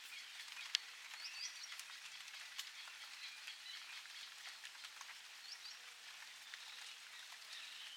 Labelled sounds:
Solitary Sandpiper (Tringa solitaria)
- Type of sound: call
- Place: Cereté, Córdoba, Colombia
- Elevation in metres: 10
- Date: 2016-05-08 12:30
- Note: Heard from a low-density residential area with managed landscape adjacent to cattle pasture with scattered trees and hedges. Recording edited for clarity